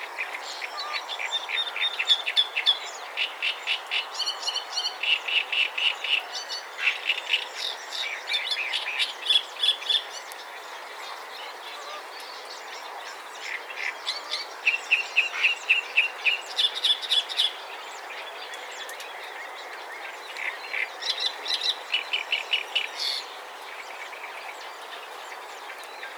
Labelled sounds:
Great Reed Warbler (Acrocephalus arundinaceus)
- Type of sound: song